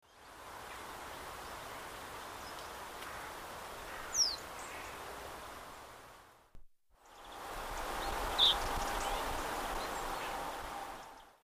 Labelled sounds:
Common Reed Bunting (Emberiza schoeniclus)
- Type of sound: call, two types of calls
- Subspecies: schoeniclus
- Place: Send, Surrey, England, United Kingdom
- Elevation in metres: 10